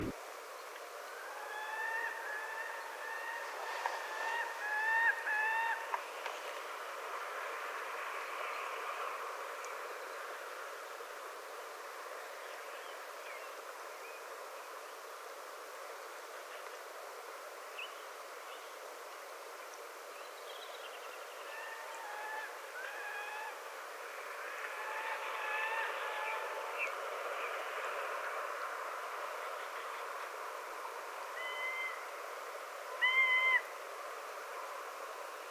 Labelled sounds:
Gyrfalcon (Falco rusticolus)
- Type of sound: call, flight call
- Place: Kvaløya, Tromsø, Troms, Norway
- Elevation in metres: 150
- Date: 2017-05-03 06:00